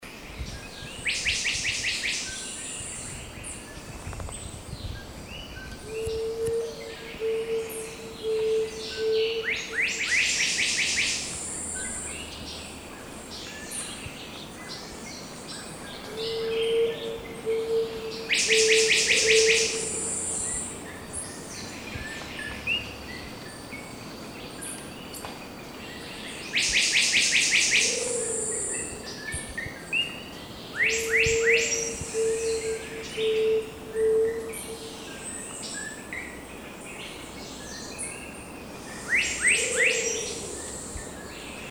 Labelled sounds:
Puerto Rican Bullfinch (Melopyrrha portoricensis)
- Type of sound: song
- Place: Rio Abajo State Forest, Puerto Rico
- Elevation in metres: 330
- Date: 2009-03-30 09:00
- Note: Natural song in midstory of humid montane forest